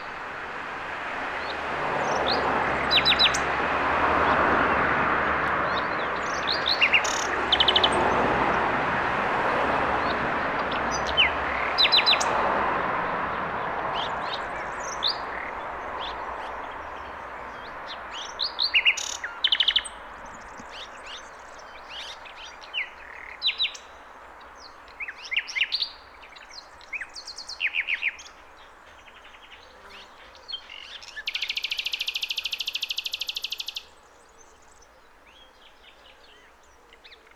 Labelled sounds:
Common Nightingale (Luscinia megarhynchos)
- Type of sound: song